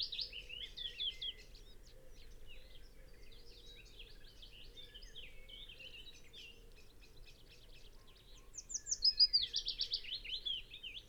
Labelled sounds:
Willow Warbler (Phylloscopus trochilus)
- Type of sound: song